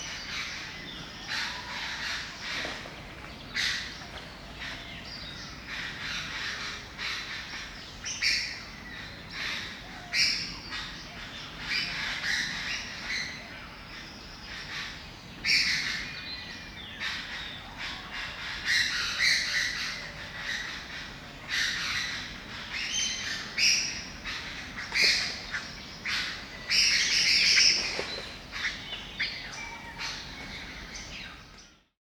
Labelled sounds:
Jungle Babbler (Argya striata)
- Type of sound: call